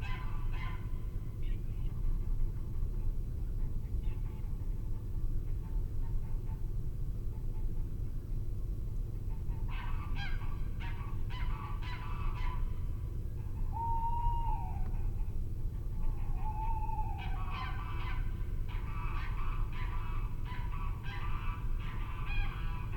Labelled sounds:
Tawny Owl (Strix aluco)
- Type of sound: call